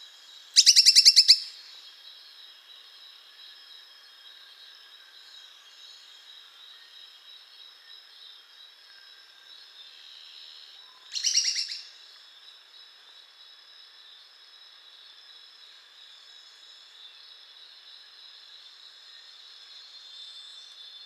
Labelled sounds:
Tschudi's Woodcreeper (Xiphorhynchus chunchotambo)
- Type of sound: call